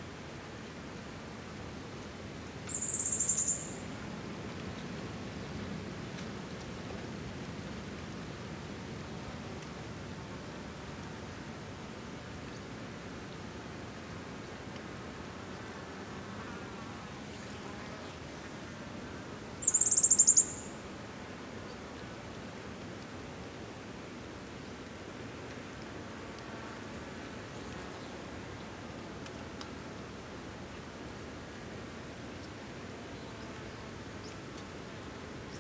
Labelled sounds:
Rusty-flanked Treecreeper (Certhia nipalensis)
- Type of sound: song